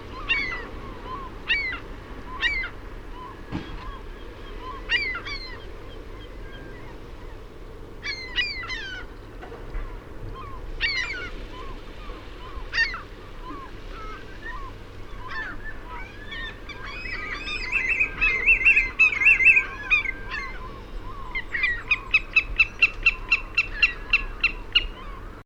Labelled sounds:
Willet (Tringa semipalmata)